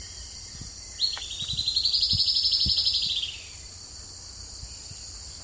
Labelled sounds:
Silvered Antbird (Sclateria naevia)
- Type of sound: song
- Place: Ecuador Sani lodge, Napo, Ecuador
- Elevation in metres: 200
- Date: 2007-11-29 8:00